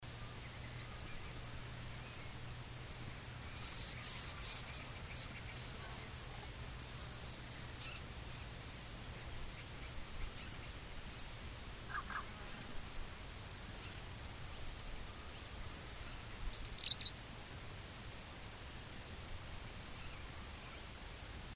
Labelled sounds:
Neotropical Palm Swift (Tachornis squamata)
- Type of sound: call
- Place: Finca San Jorge, Morelia/Caquetá, Colombia
- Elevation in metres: 240
- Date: 2021-03-06 16:30